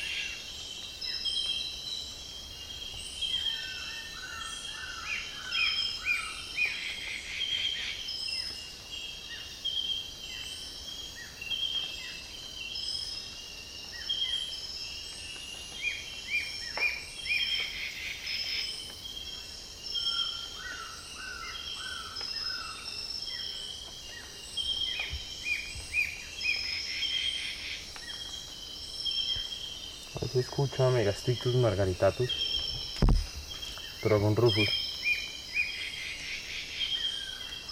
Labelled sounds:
Pearly Antshrike (Megastictus margaritatus)